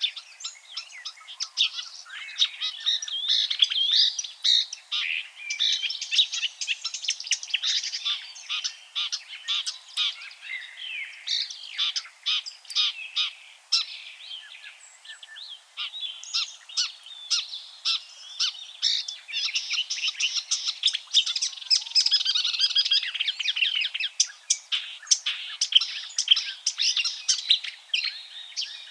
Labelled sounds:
Marsh Warbler (Acrocephalus palustris)
- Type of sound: song